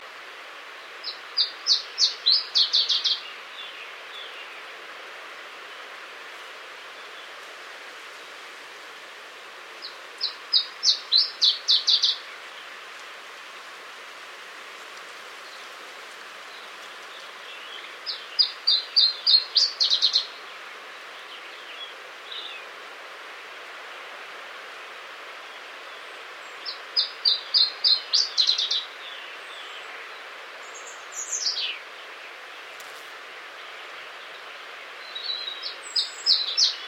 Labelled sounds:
Iberian Chiffchaff (Phylloscopus ibericus)
- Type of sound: song
- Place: Accous, Pyrénées-Atlantiques, Nouvelle-Aquitaine, France
- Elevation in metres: 1400
- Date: 2019-06-04 09:00